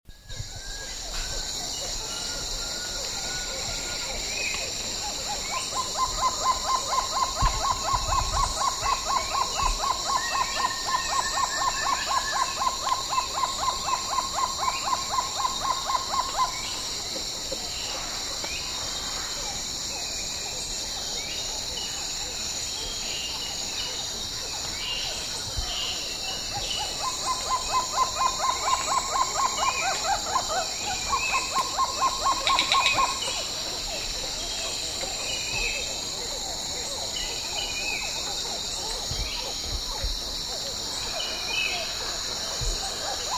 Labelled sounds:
Black-tailed Trogon (Trogon melanurus)